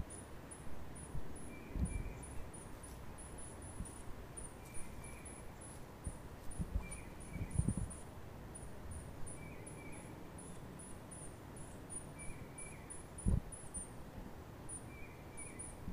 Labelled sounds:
Tufted Titmouse (Baeolophus bicolor)